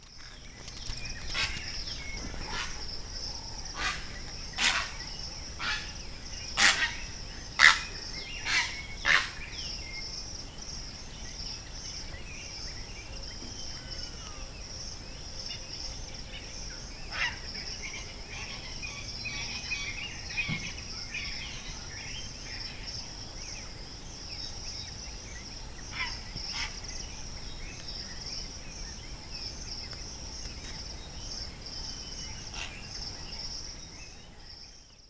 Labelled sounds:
Purple Heron (Ardea purpurea)
- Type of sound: flight call
- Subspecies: purpurea
- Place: Simonga, Livingstone, Southern, Zambia
- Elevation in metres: 900
- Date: 2013-03-08 06:00
- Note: Adult and imm. flying over the Zambezi at dawn